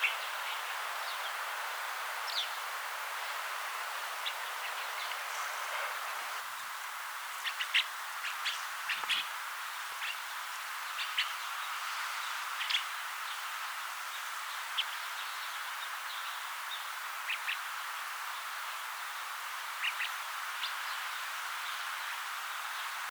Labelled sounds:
Grey-crowned Rosy Finch (Leucosticte tephrocotis)
- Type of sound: call